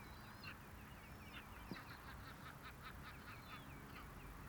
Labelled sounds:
Caspian Gull (Larus cachinnans)
- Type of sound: call
- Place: Gmina Rydzyna (near Dąbcze), leszczyński, Wielkopolskie, Poland
- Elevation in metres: 90
- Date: 2020-08-14 19:15
- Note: Small water reservoir (ca. 40 ha) close to small city. At least 20 birds present. On the recording aggressive encounter of 5 juvenile, one with fish. Recorder Zoom H1N